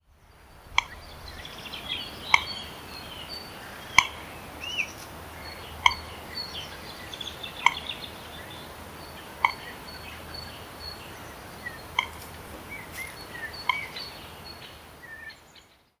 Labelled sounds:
Eurasian Coot (Fulica atra)
- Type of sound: alarm call
- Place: Schlier RV, Germany
- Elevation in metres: 600
- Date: 2016-02-28 12:00